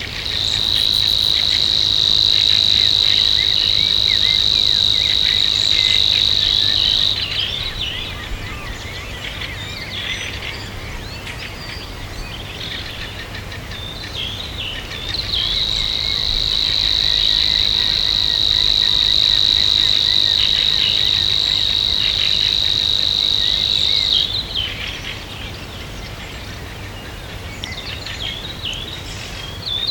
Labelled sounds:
Savi's Warbler (Locustella luscinioides)
- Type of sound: song